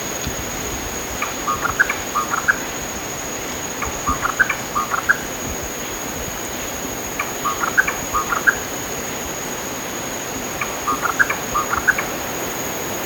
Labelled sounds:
Song Wren (Cyphorhinus phaeocephalus)
- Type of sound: subsong
- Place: Quebrada Tigre, Panama
- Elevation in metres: 60
- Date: 2022-02-27 16:18